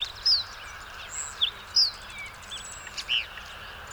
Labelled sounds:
Sierra Madre Sparrow (Xenospiza baileyi)
- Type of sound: song
- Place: Parque las maravillas, Topilejo, Mexico
- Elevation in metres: 2900
- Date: 2018-06-10 07:30
- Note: Wildtronics mono amplified Tascam DR05 flight display